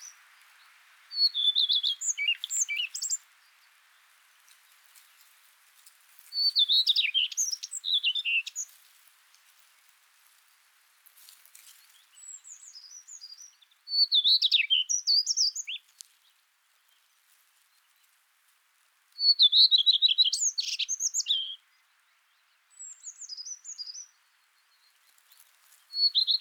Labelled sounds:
Common Redstart (Phoenicurus phoenicurus)
- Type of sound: song